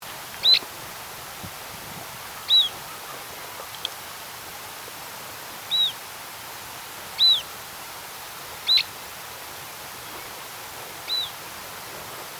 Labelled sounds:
American Grey Flycatcher (Empidonax wrightii)
- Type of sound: call, song
- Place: Winnemucca, Humboldt County, Nevada, United States
- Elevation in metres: 1900
- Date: 2017-06-22 12:30
- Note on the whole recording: Songs and high-pitched call from a large sagebrush about 50ft from me in sagebrush steppe. Amplified and high pass filter with Audacity